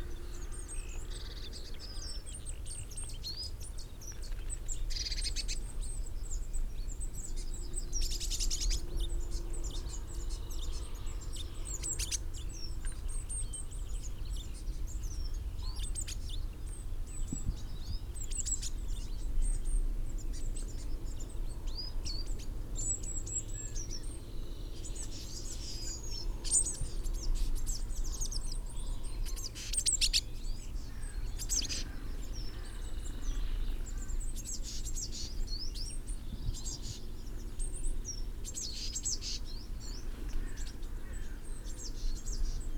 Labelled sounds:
Coal Tit (Periparus ater)
- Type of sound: song